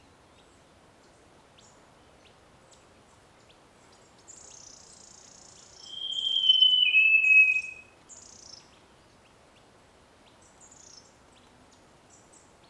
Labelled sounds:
Black-headed Sibia (Heterophasia desgodinsi)
- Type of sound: song